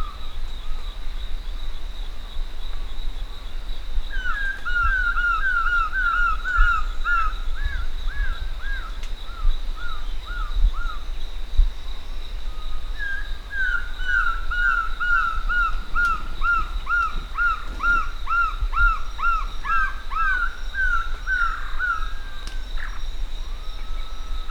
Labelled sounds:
Black-throated Trogon (Trogon rufus)